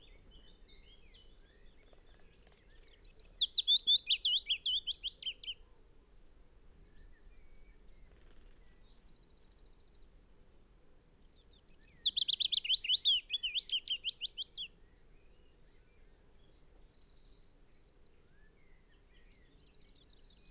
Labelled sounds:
Willow Warbler (Phylloscopus trochilus)
- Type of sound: song
- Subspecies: trochilus
- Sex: male
- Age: adult
- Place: Ryedale District (near West Lutton), North Yorkshire, England, United Kingdom
- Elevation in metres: 90
- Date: 2022-05-08 06:39